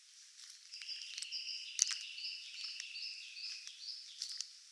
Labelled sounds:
Brown Gerygone (Gerygone mouki)
- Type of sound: call
- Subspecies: mouki
- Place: Lake Eacham, Tablelands Regional, Queensland, Australia
- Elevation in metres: 800
- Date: 2017-07-29 15:30